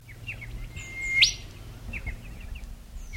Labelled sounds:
Rufous Whistler (Pachycephala rufiventris)
- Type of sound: song
- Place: 30 km N of Deniliquin, NSW, Australia
- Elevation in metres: 30
- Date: 2000-01-02
- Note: Previously published on AVoCet as AV5378. Certainty: 100%. ID determined by: not specifically indicated; recordist normally sees birds recorded and indicates if any question; matches cut in FGAB. GPS: GeoHack